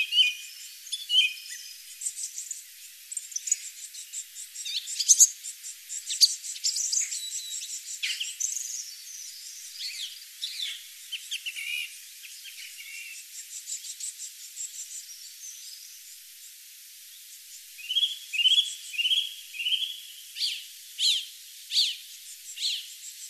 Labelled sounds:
Song Thrush (Turdus philomelos)
- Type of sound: song